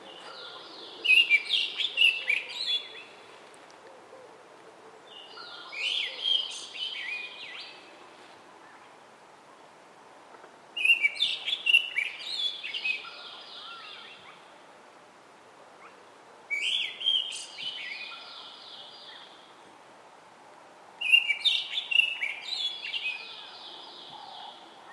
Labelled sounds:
Kurrichane Thrush (Turdus libonyana)
- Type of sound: song
- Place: Bizana, Transkei District, Eastern Cape, South Africa
- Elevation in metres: 300
- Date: 2018-11-08 06:00
- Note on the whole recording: Bird heard calling from a Eucalyptus tree in a plantation near the roadside. It was a first for the province as it was slightly out of range. A second one was calling from much further into the plantation next to a large dam